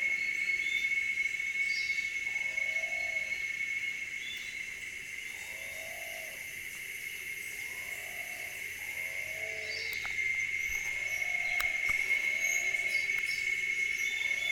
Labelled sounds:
Short-billed Pigeon (Patagioenas nigrirostris)